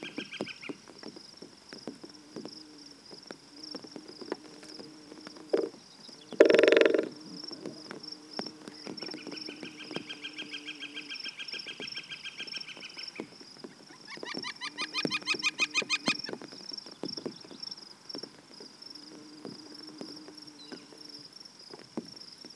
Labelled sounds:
Northern Flicker (Colaptes auratus)